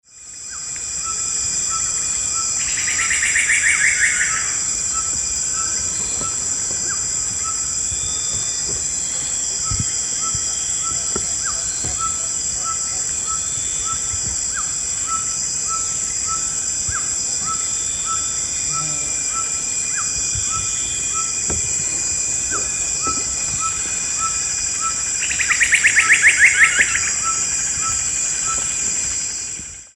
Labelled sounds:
Amazonian Barred Woodcreeper (Dendrocolaptes certhia)
- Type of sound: song
- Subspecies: radiolatus
- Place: Orellana: Laguna Añangu ('Napo Wildlife Center'), s-bank Río Napo, Ecuador
- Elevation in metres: 230
- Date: 1995-12-12 18:01